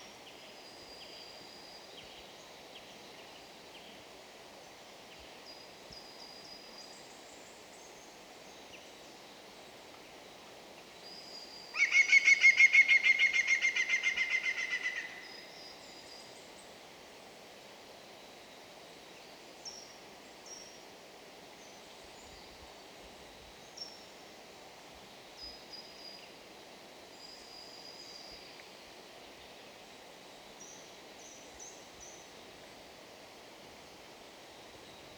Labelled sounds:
Iberian Green Woodpecker (Picus sharpei)
- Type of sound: song